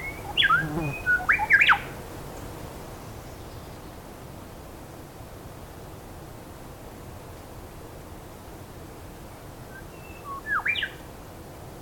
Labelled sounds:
Whiskered Wren (Pheugopedius mystacalis)